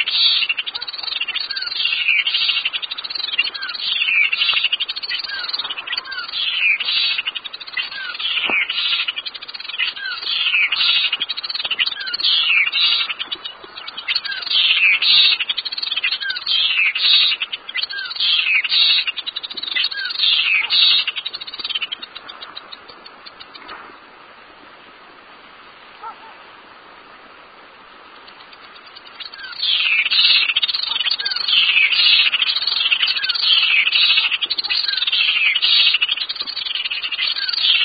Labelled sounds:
Apolinar's Wren (Cistothorus apolinari)
- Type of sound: song